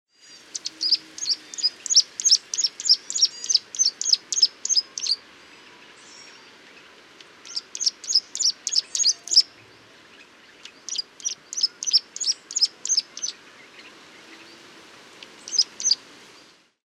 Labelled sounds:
Tawny-flanked Prinia (Prinia subflava)
- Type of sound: song
- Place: Negash lodge, Ethiopia
- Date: 2015-12-21 8:00